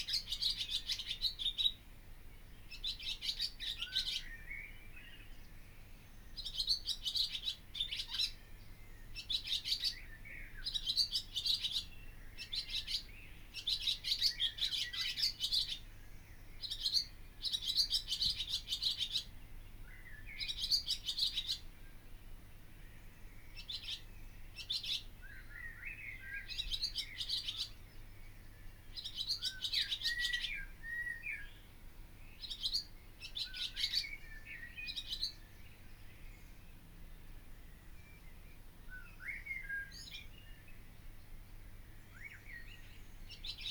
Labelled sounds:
Barn Swallow (Hirundo rustica)
- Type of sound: song